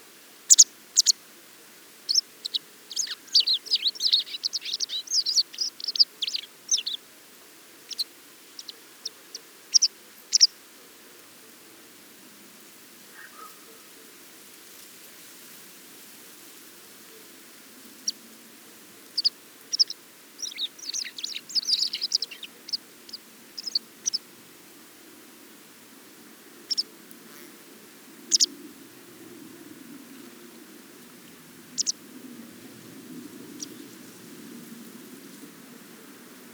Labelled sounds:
White Wagtail (Motacilla alba)